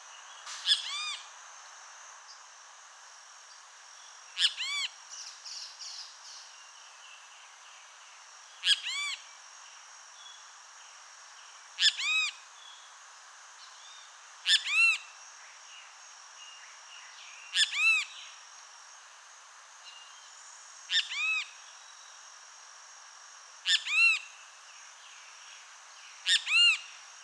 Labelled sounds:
Great Kiskadee (Pitangus sulphuratus)
- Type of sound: call
- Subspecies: guatimalensis
- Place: UJAT Las Puertas, Centro, Tabasco, Mexico
- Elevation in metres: 10
- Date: 2023-11-15 06:46